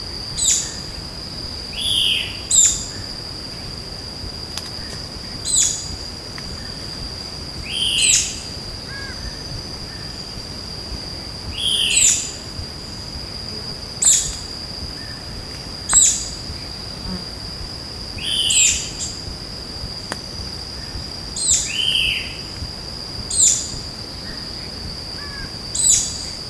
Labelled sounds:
Tufted Antshrike (Mackenziaena severa)
- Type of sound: call
- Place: PP Urugua-i, Misiones, Argentina
- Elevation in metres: 320
- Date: 2019-04-04 09:00